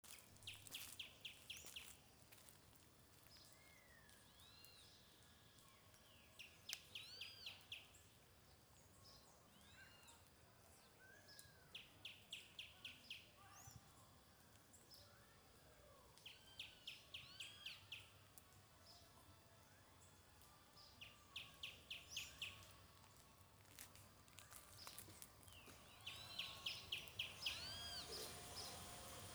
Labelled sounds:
Band-tailed Hornero (Furnarius figulus)
- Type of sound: song, bem-te-vi
- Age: adult
- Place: São Gonçalo, São Gonçalo, Rio de Janeiro, Brazil
- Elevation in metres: 0
- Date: 2022-08-06 10:30
- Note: A gravação foi feito em frente de pequena área com alta densidade de arbustos. Existe residências na frente dessa área